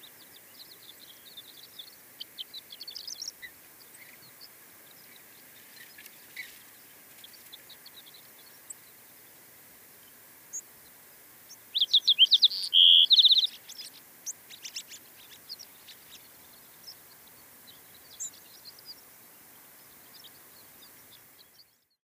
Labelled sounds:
White-crowned Sparrow (Zonotrichia leucophrys)